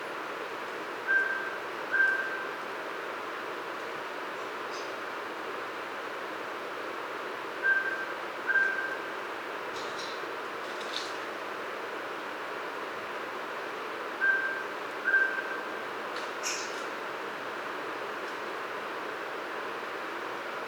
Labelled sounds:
Mountain Scops Owl (Otus spilocephalus)
- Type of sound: call, song
- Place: Wuling, Taiwan
- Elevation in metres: 1800
- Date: 2020-01-18 21:30